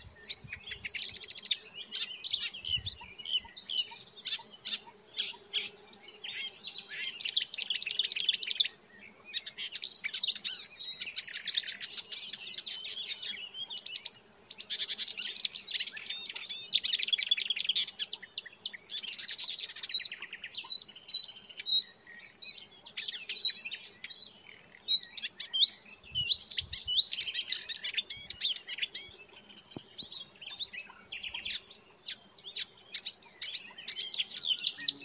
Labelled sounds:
Marsh Warbler (Acrocephalus palustris)